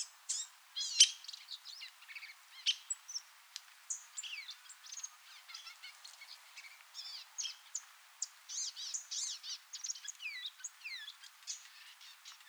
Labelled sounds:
Blue-grey Gnatcatcher (Polioptila caerulea)